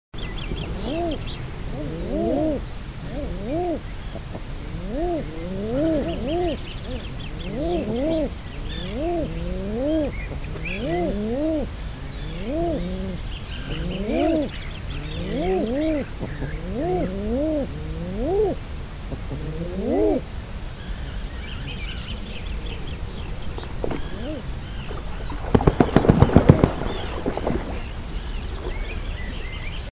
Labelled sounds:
Common Eider (Somateria mollissima)
- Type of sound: call, song
- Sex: female, male
- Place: Hallands Väderö, Sweden
- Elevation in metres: 0
- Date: 2014-05-05 09:40
- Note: From 5 males pursuing female. Males stood up and flapped wings from time to time